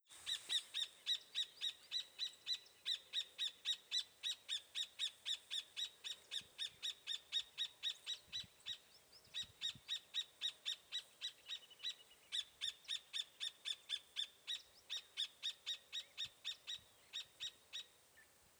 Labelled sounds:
Rufous Hornero (Furnarius rufus)
- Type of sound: call
- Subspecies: rufus
- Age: adult
- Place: Barra do Quaraí, Rio Grande do Sul, Brazil
- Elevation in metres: 50
- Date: 2023-07-28